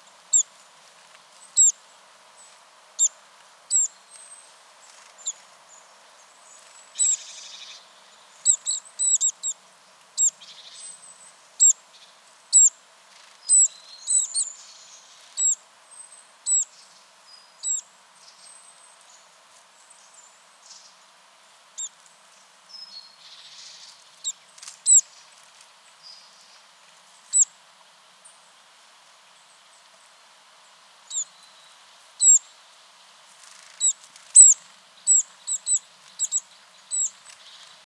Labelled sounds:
European Crested Tit (Lophophanes cristatus)
- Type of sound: begging call